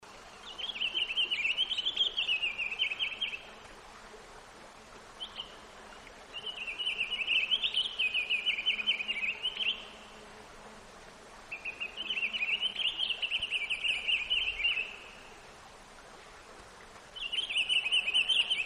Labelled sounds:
Pine Grosbeak (Pinicola enucleator)
- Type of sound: song
- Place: Wolf Creek, Denali National Preserve, AK, United States
- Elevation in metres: 290
- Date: 2015-07-04 08:28
- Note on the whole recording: On the inner bend of a sinuous, clear-flowing creek. Site was located between closed white spruce forest, alder shrub, and open spruce forest. The creek flows through a band of small ponds to either side, the closest of which is about 1.5 km distant. Amplified +18 dBu to improve clarity